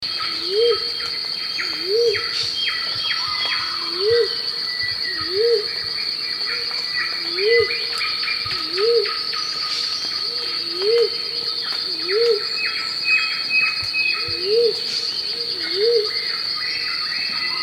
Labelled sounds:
Black-naped Fruit Dove (Ptilinopus melanospilus)
- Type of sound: song
- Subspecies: melanauchen
- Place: Km 70, Lewa-Waikabubak Hwy, Sumba, Indonesia
- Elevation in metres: 500
- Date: 2012-08-11 05:45
- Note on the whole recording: Location is approximate